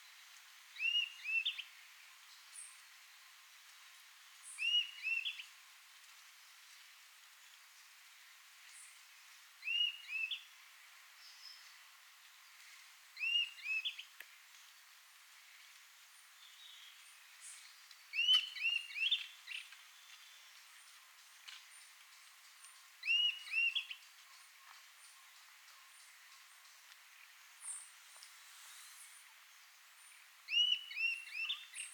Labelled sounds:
Yungas Tyrannulet (Phyllomyias weedeni)